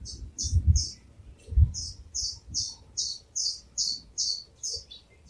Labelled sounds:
Common Chiffchaff (Phylloscopus collybita)
- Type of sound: song
- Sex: male
- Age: adult
- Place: Malo, Provincia di Vicenza, Veneto, Italy
- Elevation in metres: 240
- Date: 2020-06-17 12:16